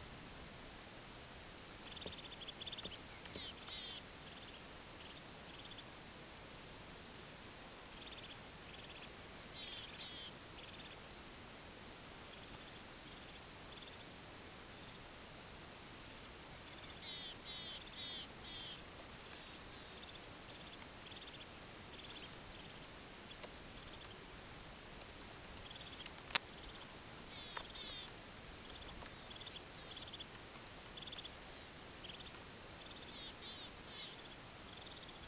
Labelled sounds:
Willow Tit (Poecile montanus)
- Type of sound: call